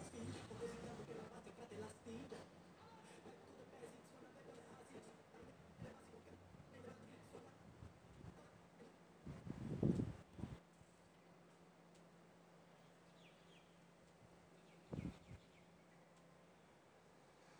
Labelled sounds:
Common Myna (Acridotheres tristis)
- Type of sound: song